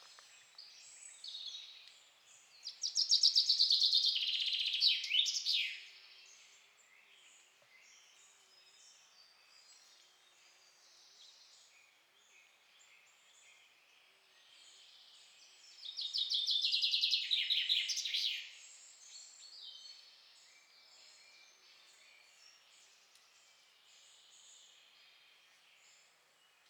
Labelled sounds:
Common Chaffinch (Fringilla coelebs)
- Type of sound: song
- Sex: male
- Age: adult
- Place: Chassey, Côte-d'Or, Bourgogne-Franche-Comté, France
- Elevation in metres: 340
- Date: 2023-06-25 07:30
- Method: in the hand